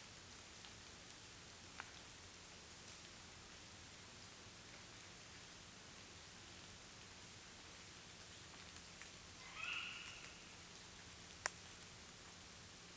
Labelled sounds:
Tawny Owl (Strix aluco)